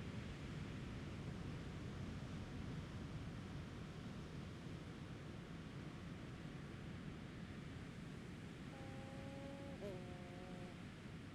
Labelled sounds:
Grey Petrel (Procellaria cinerea)
- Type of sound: song